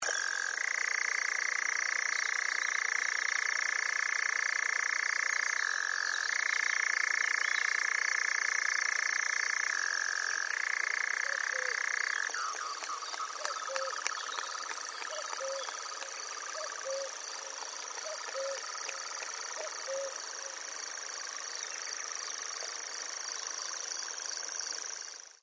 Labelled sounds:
European Nightjar (Caprimulgus europaeus)
- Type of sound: song, wing-clapping
- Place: Quinçay, Vienne, Poitou-Charentes, France
- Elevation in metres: 130
- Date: 2015-06-11 22:00